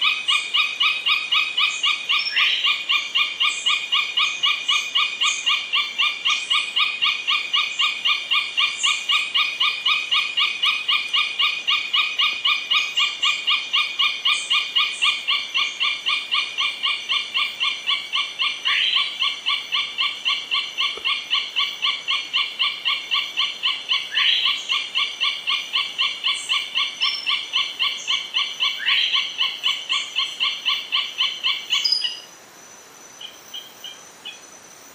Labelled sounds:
Plain-winged Woodcreeper (Dendrocincla turdina)
- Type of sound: song